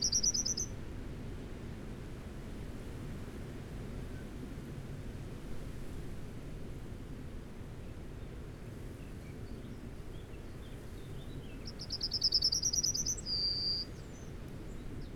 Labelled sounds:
Yellowhammer (Emberiza citrinella)
- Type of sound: song